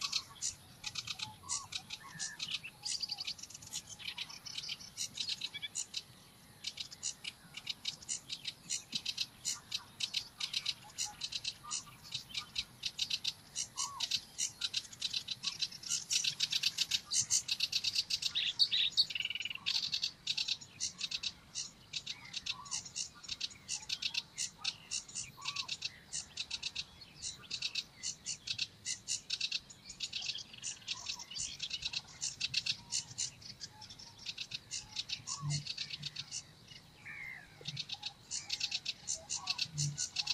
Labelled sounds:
Sedge Warbler (Acrocephalus schoenobaenus)
- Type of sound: song